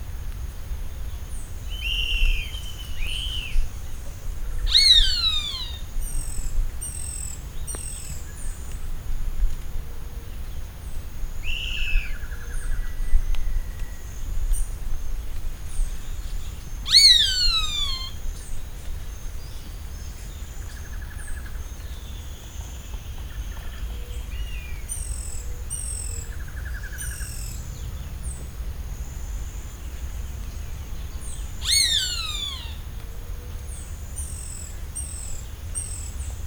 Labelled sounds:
Roadside Hawk (Rupornis magnirostris)
- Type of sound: song